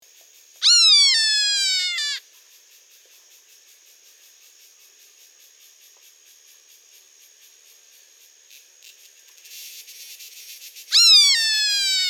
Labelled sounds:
Slender-billed Kite (Helicolestes hamatus)
- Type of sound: call
- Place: Oceania, Madre de Dios, Peru
- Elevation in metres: 250
- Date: 2009-10-29 06:00